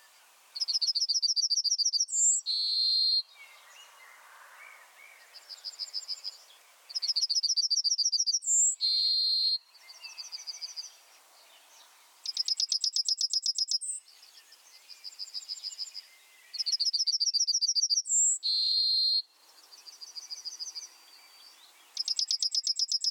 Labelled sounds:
Yellowhammer (Emberiza citrinella)
- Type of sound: song